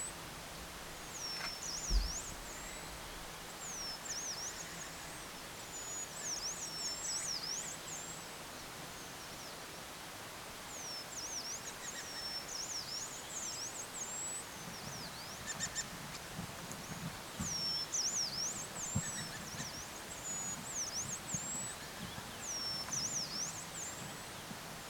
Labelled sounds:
Yellow-browed Warbler (Phylloscopus inornatus)
- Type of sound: song